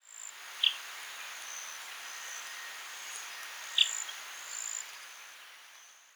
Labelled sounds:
Grey-crowned Warbler (Phylloscopus tephrocephalus)
- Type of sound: call
- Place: Naka - Phapoungkham, Vientiane Province, Laos
- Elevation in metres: 280
- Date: 2021-01-09 08:00
- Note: Calling while feeding in a bamboo stand on edge of field and forest. Distinction from other similar "golden-spectacled" warblers based on sound (double short "chirrup"). Same bird as XC618629